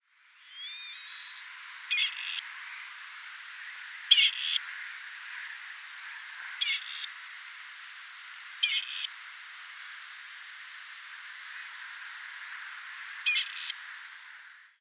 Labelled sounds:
Grey Partridge (Perdix perdix)
- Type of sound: call
- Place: Heijen, Gennep, Limburg, Netherlands
- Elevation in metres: 10
- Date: 2016-05-03 22:30